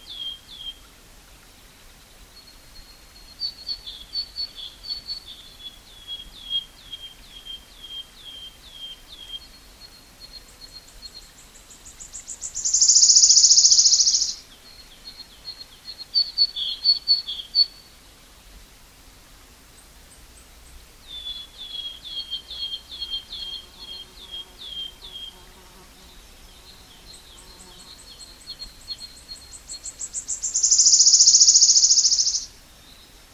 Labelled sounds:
Wood Warbler (Phylloscopus sibilatrix)